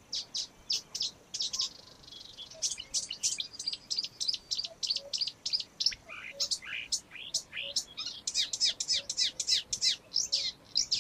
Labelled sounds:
Marsh Warbler (Acrocephalus palustris)
- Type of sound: song